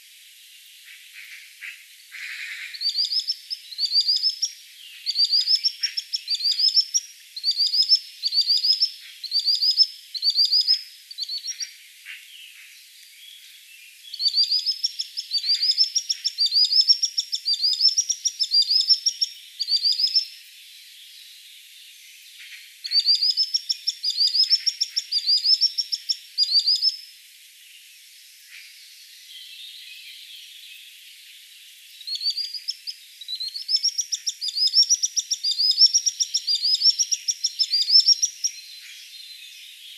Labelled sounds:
Common Sandpiper (Actitis hypoleucos)
- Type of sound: song